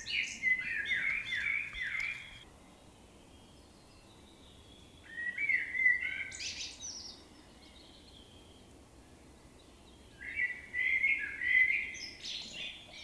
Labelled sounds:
Common Blackbird (Turdus merula)
- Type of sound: song